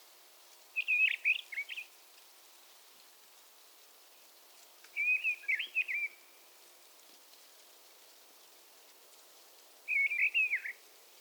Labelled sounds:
Mistle Thrush (Turdus viscivorus)
- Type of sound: song